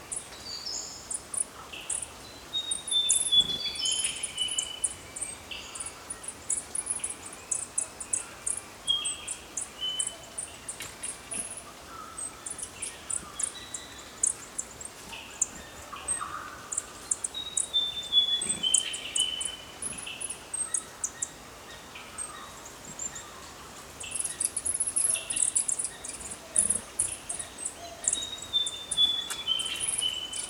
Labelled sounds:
Lovely Fairywren (Malurus amabilis)
- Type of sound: call